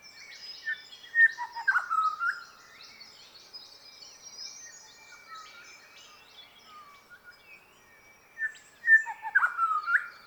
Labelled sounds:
Grey Shrikethrush (Colluricincla harmonica)
- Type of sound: call